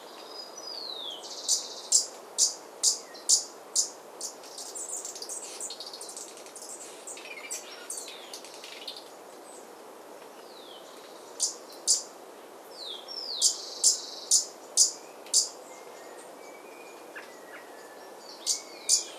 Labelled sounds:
Sparkling Violetear (Colibri coruscans)
- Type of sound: song
- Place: Jardin Botanico, Bogota, Colombia
- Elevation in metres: 2600
- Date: 2018-07-02 07:00